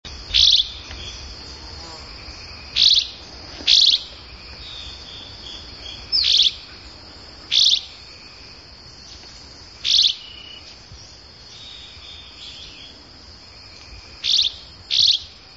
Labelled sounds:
Southern Rough-winged Swallow (Stelgidopteryx ruficollis)
- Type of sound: call?
- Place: Archidona-Loreto Road, Ecuador
- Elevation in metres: 1000
- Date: 1990-07-22